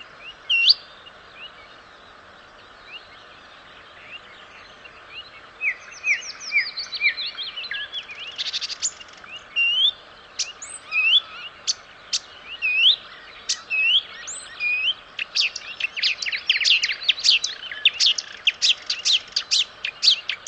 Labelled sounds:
Marsh Warbler (Acrocephalus palustris)
- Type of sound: song